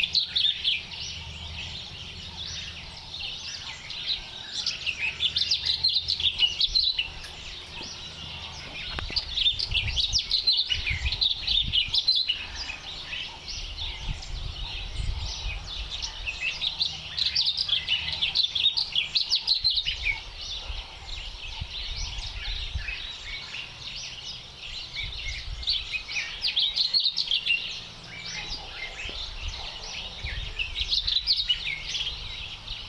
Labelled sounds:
Orange River White-eye (Zosterops pallidus)
- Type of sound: song